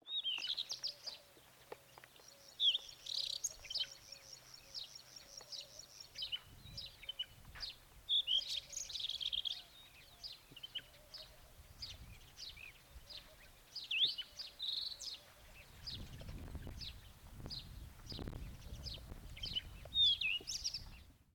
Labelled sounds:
Rufous-tailed Scrub Robin (Cercotrichas galactotes)
- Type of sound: song
- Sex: male
- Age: adult
- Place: Harbour Marsh, Sila, United Arab Emirates
- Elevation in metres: 10
- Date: 2021-04-23 11:00
- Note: Singing bird, probably a recently arrived migrant, in palm trees in harbour marsh. High pass filter (1000Hz, 6db) applied